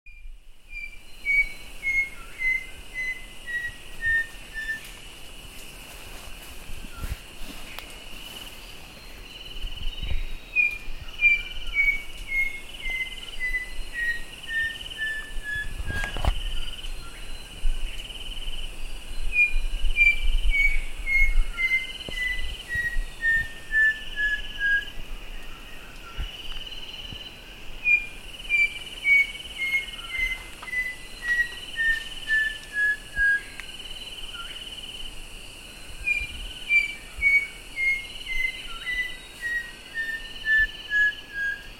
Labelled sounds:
Yellow Longbill (Macrosphenus flavicans)
- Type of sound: song
- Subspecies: flavicans
- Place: Bakossi NP--Kodmin Forest, Cameroon
- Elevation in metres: 1500
- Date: 2017-12-03 08:00